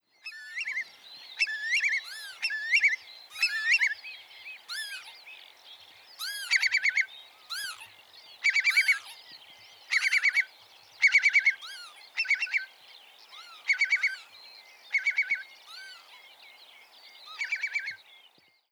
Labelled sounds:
Eurasian Curlew (Numenius arquata)
- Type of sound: alarm call
- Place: Coastal meadows near Põgari-Sassi, Estonia
- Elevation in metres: 0
- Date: 2021-06-04 08:00